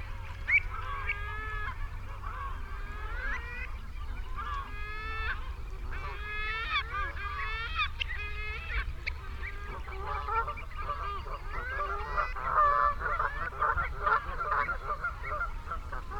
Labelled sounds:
Pied Avocet (Recurvirostra avosetta)
- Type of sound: call